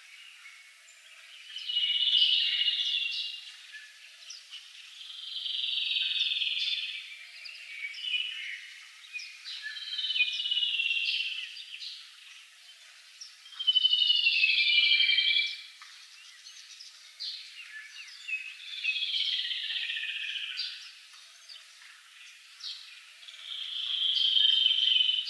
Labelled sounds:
Rufous-tailed Robin (Larvivora sibilans)